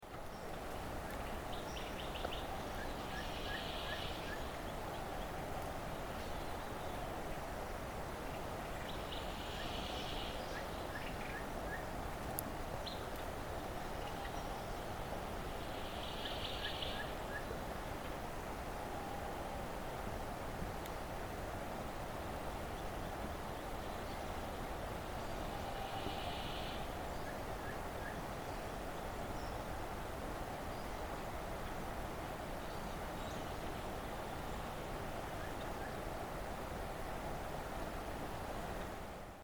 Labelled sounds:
Cape Batis (Batis capensis)
- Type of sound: song
- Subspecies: dimorpha
- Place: Zomba plateau, Malawi
- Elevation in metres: 1650
- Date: 2009-04-26 07:30
- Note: Malawi Batis